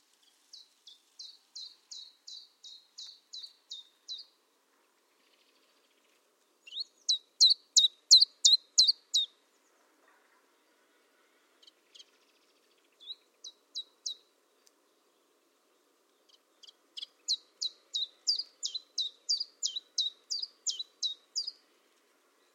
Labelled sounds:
Common Chiffchaff (Phylloscopus collybita)
- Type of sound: song
- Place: Verona, Verona, Veneto, Italy
- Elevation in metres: 280
- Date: 2015-03-07 11:00